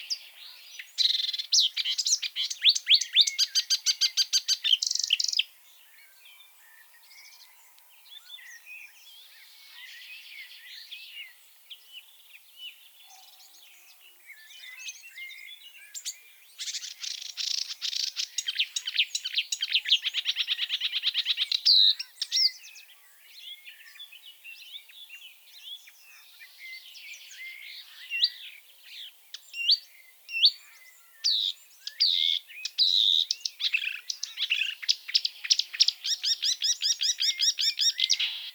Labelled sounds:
Marsh Warbler (Acrocephalus palustris)
- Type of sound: song
- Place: Egelsee, near Hofstetten, Landsberg/Lech, Oberbayern, Bayern, Germany
- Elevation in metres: 650
- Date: 2017-05-21 06:23